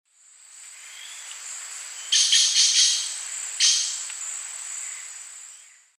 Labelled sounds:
Squirrel Cuckoo (Piaya cayana)
- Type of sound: call
- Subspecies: mesura
- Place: Orellana: 'Tiputini Biodiversity Station', Ecuador
- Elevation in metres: 235